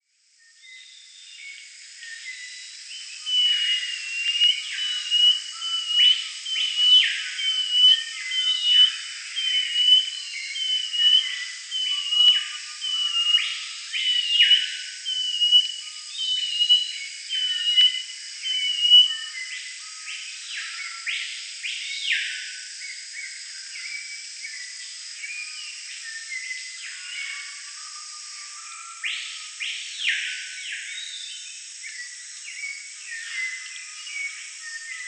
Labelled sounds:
Cinereous Mourner (Laniocera hypopyrra)
- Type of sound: song
- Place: Madre de Dios, CICRA-Los Amigos Research Station, Peru
- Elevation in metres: 280
- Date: 2010-08-23